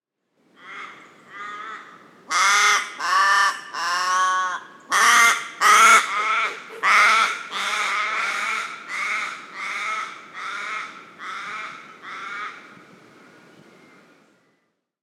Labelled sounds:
Forest Raven (Corvus tasmanicus)
- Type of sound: call, flight call
- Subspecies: boreus
- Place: New England National Park, New South Wales, Australia
- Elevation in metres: 1400
- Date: 2016-07-19 07:30